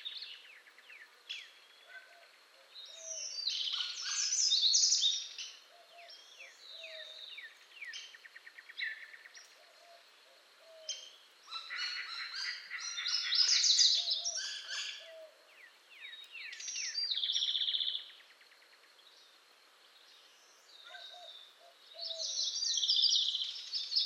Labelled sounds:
American Yellow Warbler (Setophaga aestiva)
- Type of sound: song